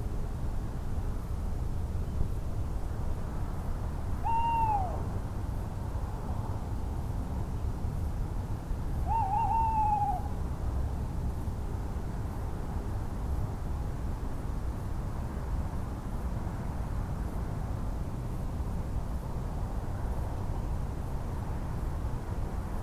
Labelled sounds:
Eurasian Oystercatcher (Haematopus ostralegus)
- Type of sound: nocturnal flight call